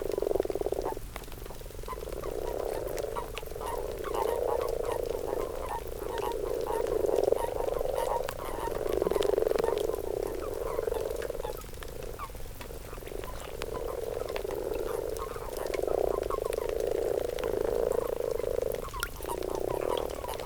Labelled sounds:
Common Frog (Rana temporaria)
- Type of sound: advertisement call